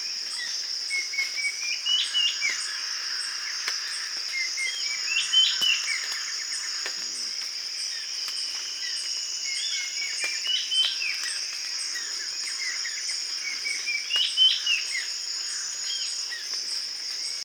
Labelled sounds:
Amazonian Streaked Antwren (Myrmotherula multostriata)
- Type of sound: call